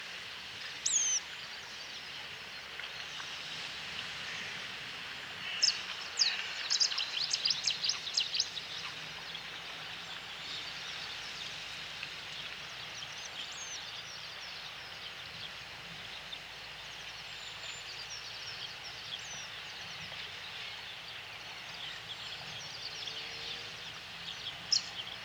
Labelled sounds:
Red-throated Pipit (Anthus cervinus)
- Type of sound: flight call
- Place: Arrondissement de Bastia (near Rogliano), Haute-Corse, Corsica, France
- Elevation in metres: 10
- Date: 2023-04-29 09:00